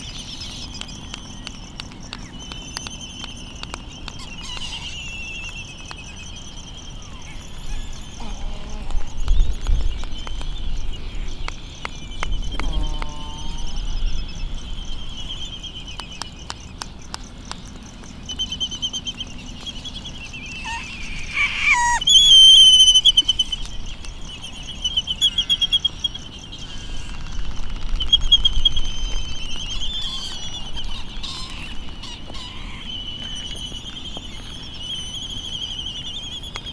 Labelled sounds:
Laysan Albatross (Phoebastria immutabilis)